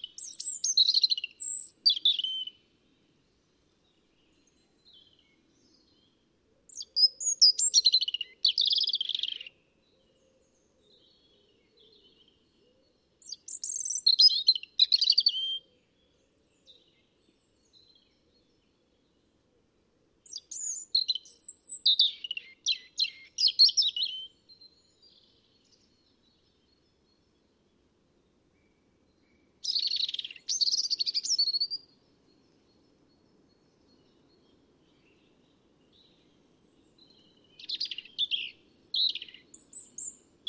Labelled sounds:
European Robin (Erithacus rubecula)
- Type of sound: song